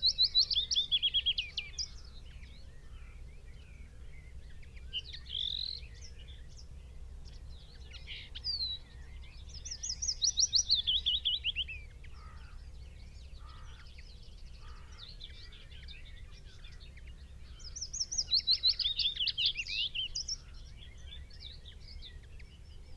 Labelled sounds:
Willow Warbler (Phylloscopus trochilus)
- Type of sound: song